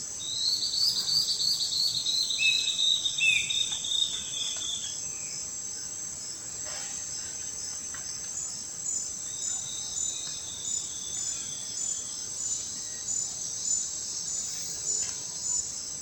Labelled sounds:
Spotted Antbird (Hylophylax naevioides)
- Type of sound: song